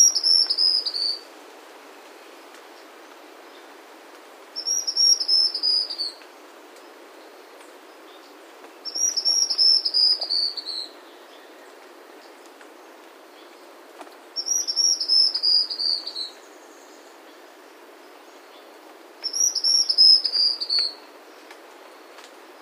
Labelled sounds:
Squamate Antbird (Myrmoderus squamosus)
- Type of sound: song